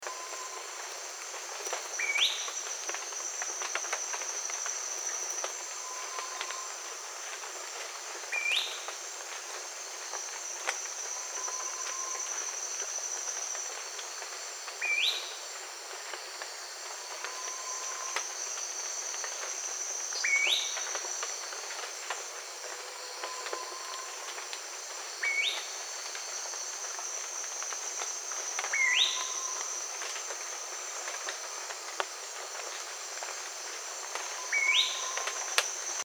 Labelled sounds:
Blue-backed Manakin (Chiroxiphia pareola)
- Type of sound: call
- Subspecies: regina
- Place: Floresta Estadual Rio Preto-Jacundá, Machadinho d'Oeste, Rondônia, Brazil
- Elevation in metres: 80
- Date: 2014-01-31 09:30